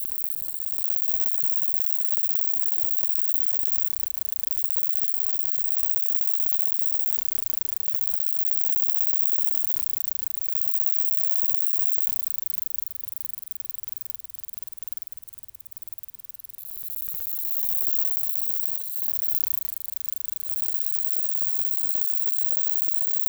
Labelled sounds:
Eurasian meadow katydid (Conocephalus dorsalis)
- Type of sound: calling song